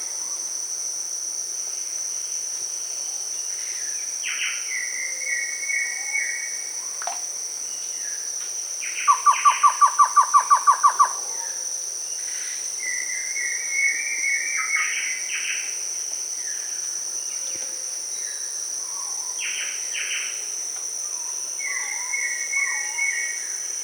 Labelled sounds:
Cocha Antshrike (Thamnophilus praecox)
- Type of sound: song